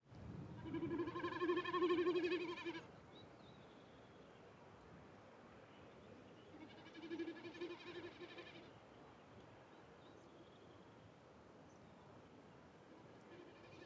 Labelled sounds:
Common Snipe (Gallinago gallinago)
- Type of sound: Flight courtship
- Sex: male
- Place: Hamre, Karlsøy, Troms og Finnmark, Norway
- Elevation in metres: 220
- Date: 2023-05-15 16:00